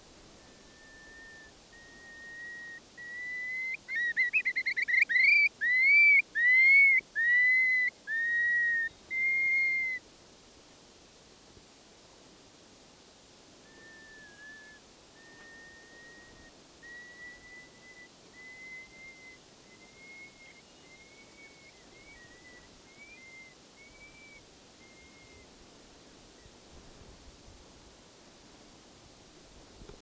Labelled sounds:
Long-billed Curlew (Numenius americanus)
- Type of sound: call
- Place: Ethridge, Toole County, Montana, United States
- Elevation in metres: 1100
- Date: 2017-05-30 19:27